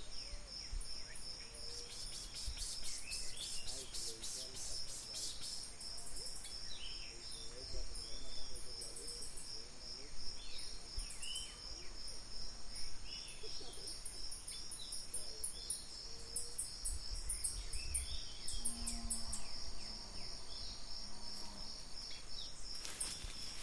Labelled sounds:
Purple Honeycreeper (Cyanerpes caeruleus)
- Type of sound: call